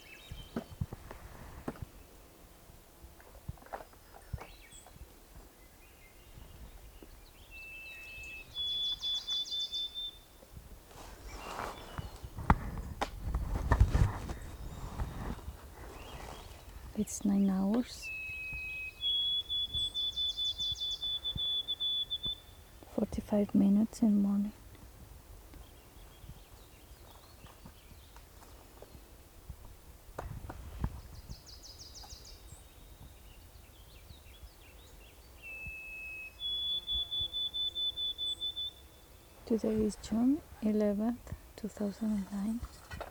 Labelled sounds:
White-throated Sparrow (Zonotrichia albicollis)
- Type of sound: song